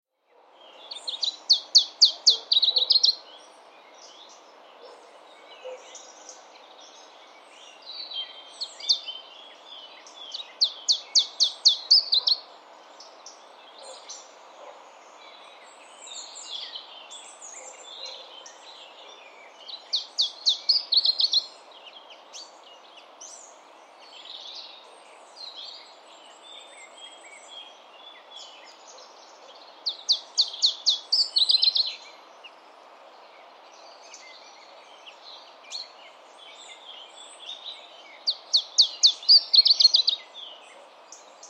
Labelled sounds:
Iberian Chiffchaff (Phylloscopus ibericus)
- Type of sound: song
- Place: Sisalde, Ames, A Coruña, Galicia, Spain
- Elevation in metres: 30
- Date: 2022-02-21 18:30